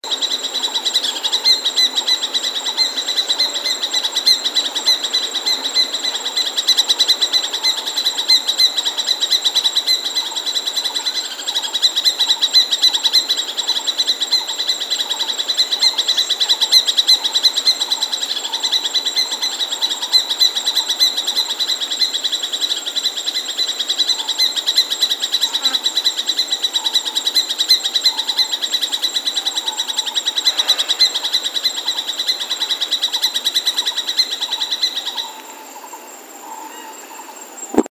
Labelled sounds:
Heart-spotted Woodpecker (Hemicircus canente)
- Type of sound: call
- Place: Cat Tien National Park, Cochinchina, Vietnam
- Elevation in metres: 225
- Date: 2009-02-10